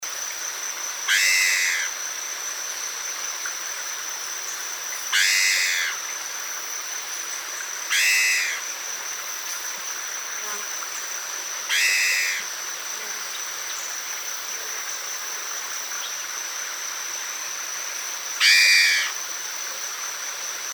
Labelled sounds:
Tufted Antshrike (Mackenziaena severa)
- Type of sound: call
- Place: RPPN Serra Bonita, Camacan, BA, Brazil
- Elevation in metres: 850
- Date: 2004-03-16 10:13
- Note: secondary growth - pair seen after playback